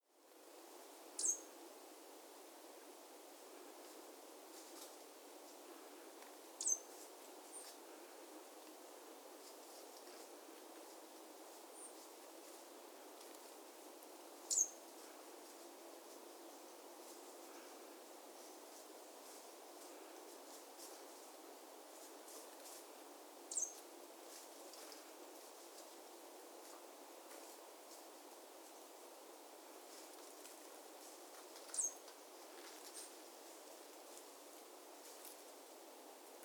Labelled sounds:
Red Warbler (Cardellina rubra)
- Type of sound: call
- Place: Volcán Las Palomas; Coajomulco, Huitzilac, Morelos, Mexico
- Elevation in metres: 3200
- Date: 2015-12-28 16:50
- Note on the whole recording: A solitary bird, jumping from branch to branch into the bushes. Height of bird from ground: 2 m. Firebreak at west flank of Las Palomas volcano. Forest vegetation: Trees of Abies religiosa, Pinus sp., Alnus jorullensis, Arbutus jalapensis, Quercus sp. Shurbs and bushes: Baccharis conferta, Buddleia parviflora, Ribes ciliatum, Senecio cinerarioides. Sound recorded with built-in microphones of Sony PCM-M10 recorder. Distance of recorder from sound source: 3 meters. Amplified and filtered with Audacity sound editor